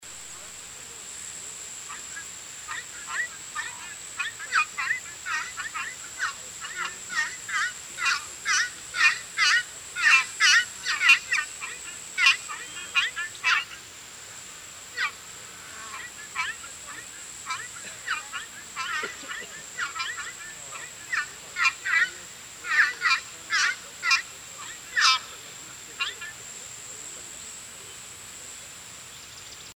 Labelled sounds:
Horned Screamer (Anhima cornuta)
- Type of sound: call
- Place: Guayas: Laguna El Canclón, Ecuador
- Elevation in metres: 10
- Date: 1993-11-15 12:45